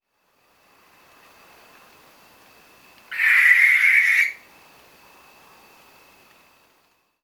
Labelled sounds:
Western Barn Owl (Tyto alba)
- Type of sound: call
- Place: Marjal dels Moros (Sagunt), Valencia, Comunidad Valenciana, Spain
- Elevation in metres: 0
- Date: 2020-06-08 22:14
- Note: Grabación realizada en las proximidades del nido, en un entorno de campos abandonados con árboles diseminados, cerca de una pequeña balsa de agua con carrizos y Tamarix